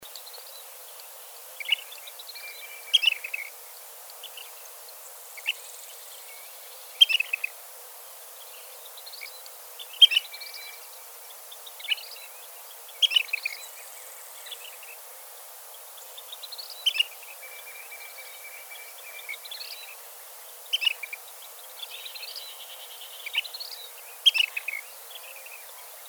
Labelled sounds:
Ash-throated Flycatcher (Myiarchus cinerascens)
- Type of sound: song
- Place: Uvalde, Uvalde, Texas, United States
- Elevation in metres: 340
- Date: 1997-04-13 07:00
- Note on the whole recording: Natural dawn song from a bird perched about 2m up on open branch of a shrub along fenceline between riparian habitat and an open field